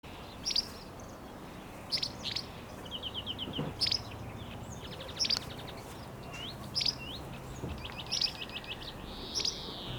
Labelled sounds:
White Wagtail (Motacilla alba)
- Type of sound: call
- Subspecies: alba
- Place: Viktoriya, gorod Cheboksary, Chuvashia, Russian Federation
- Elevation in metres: 120
- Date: 2018-06-02 16:00